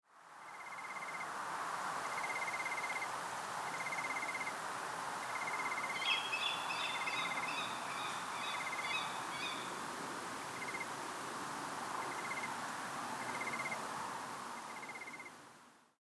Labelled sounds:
Tawny Owl (Strix aluco)
- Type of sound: alarm call
- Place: Naturpark Stromberg-Heuchelberg, Baden-Württemberg, Germany
- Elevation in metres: 360
- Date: 2015-10-23
- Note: Edge of mixed forest. Late dusk